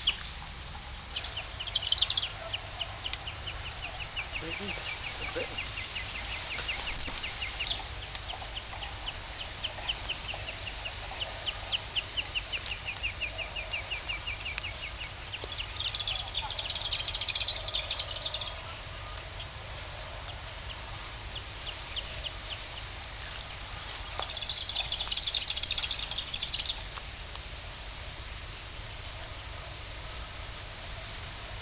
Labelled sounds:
Reed Parrotbill (Calamornis heudei)
- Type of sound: song